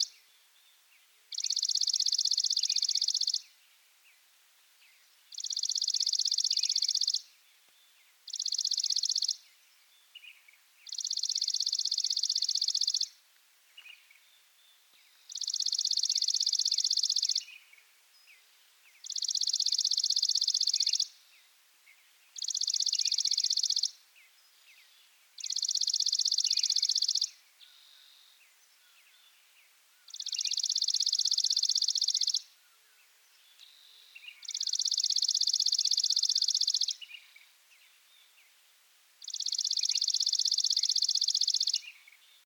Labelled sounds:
Chipping Sparrow (Spizella passerina)
- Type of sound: song